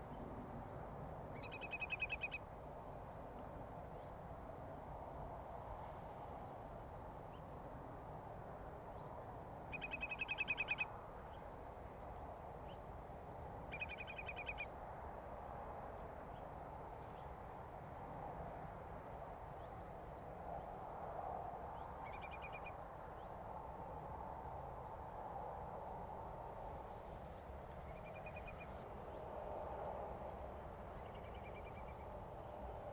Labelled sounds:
Eurasian Whimbrel (Numenius phaeopus)
- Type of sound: flight call